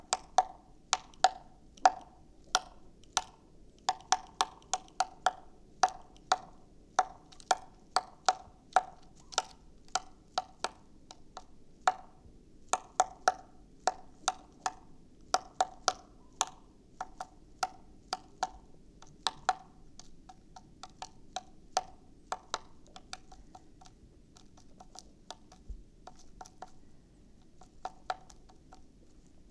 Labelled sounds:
Black Woodpecker (Dryocopus martius)
- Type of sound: pecking
- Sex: male
- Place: Kont, Umeå Municipality, Västerbottens län, Sweden
- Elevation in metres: 10
- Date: 2019-02-06 09:00